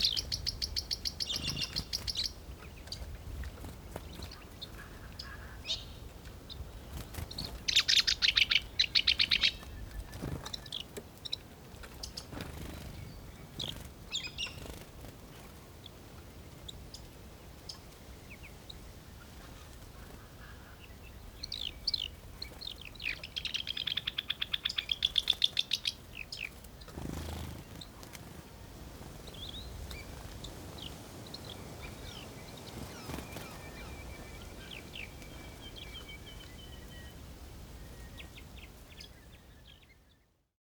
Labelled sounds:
Brown-headed Honeyeater (Melithreptus brevirostris)